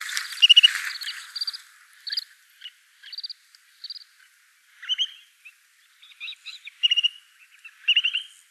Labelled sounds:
Terek Sandpiper (Xenus cinereus)
- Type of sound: call
- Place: Narin Nuur, Mongolia
- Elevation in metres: 589
- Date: 2010-08-07 10:30